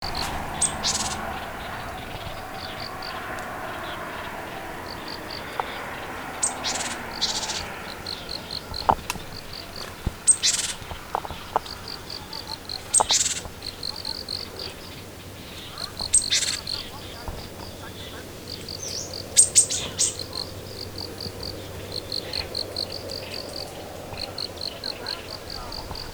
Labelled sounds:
Japanese Tit (Parus minor)
- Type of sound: call
- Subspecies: commixtus
- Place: “ Near Cixi” Hangzhou Bay Wetlands Centre, China
- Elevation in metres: 3
- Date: 2010-10-06 09:00
- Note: [Split from Great Tit P. major]